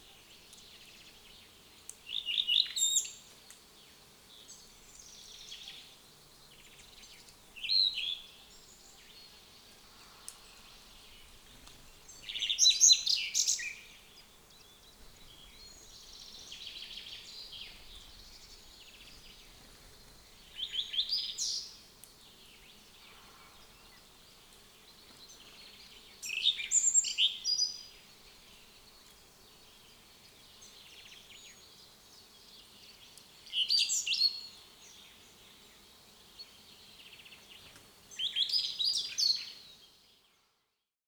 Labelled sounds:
Common Redstart (Phoenicurus phoenicurus)
- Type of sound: song